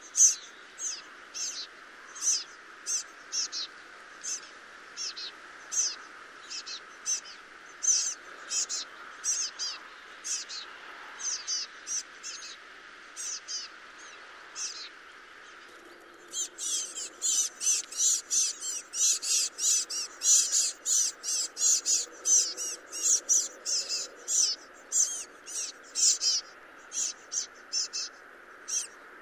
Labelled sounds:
Grey-headed Chickadee (Poecile cinctus)
- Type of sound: call